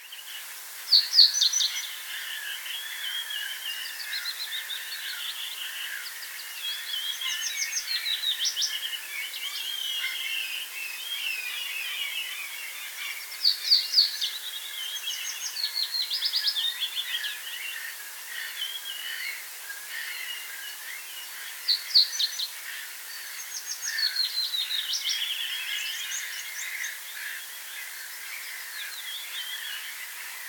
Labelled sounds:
Common Reed Bunting (Emberiza schoeniclus)
- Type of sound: song
- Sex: male
- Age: adult
- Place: Grunnfør, Hadsel, Nordland, Norway
- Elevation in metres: 10
- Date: 2020-05-25 10:30
- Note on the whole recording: MixPre3 II Telinga stereo